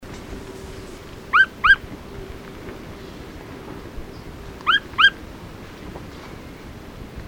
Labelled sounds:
Blackish Tapaculo (Scytalopus latrans)
- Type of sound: call
- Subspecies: latrans
- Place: Carchi: Cerro Mongus, Ecuador
- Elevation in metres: 3300
- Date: 1992-03-13